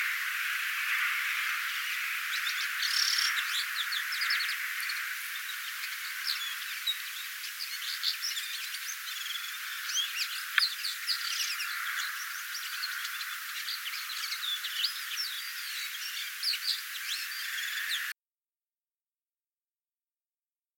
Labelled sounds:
Syrian Serin (Serinus syriacus)
- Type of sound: song
- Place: Har Hanegev Hatzfoni (near Sde Boker), Be'er Sheva, South District, Israel
- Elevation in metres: 480
- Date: 2019-01-29 16:00
- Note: A single male singing